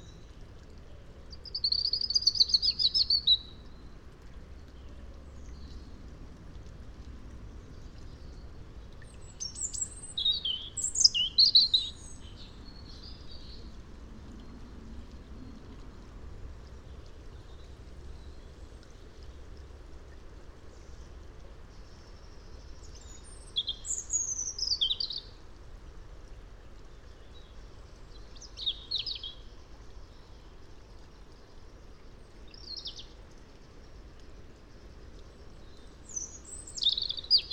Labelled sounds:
European Robin (Erithacus rubecula)
- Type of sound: song